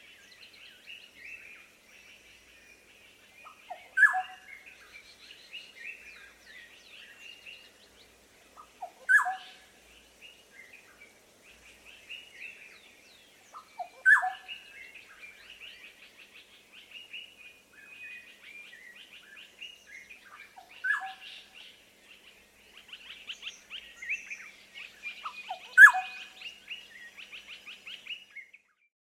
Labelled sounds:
Black-headed Oriole (Oriolus larvatus)
- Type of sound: song